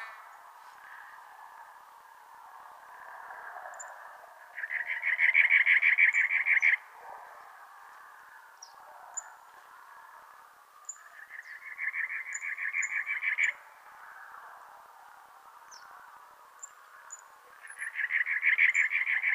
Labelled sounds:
Cactus Wren (Campylorhynchus brunneicapillus)
- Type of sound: song